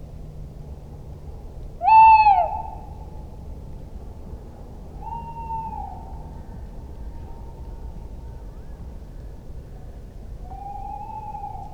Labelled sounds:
Tawny Owl (Strix aluco)
- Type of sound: song